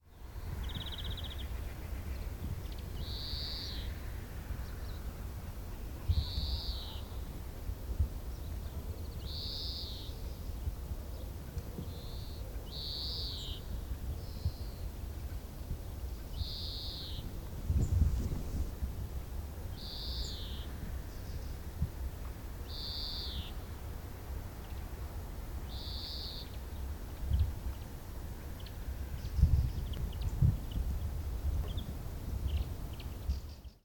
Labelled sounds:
European Greenfinch (Chloris chloris)
- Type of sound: song
- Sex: male
- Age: adult
- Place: Bay of Cádiz (near Poblado de Sancti Petri), Cádiz, Andalucía, Spain
- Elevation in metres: 10
- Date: 2024-01-20 09:00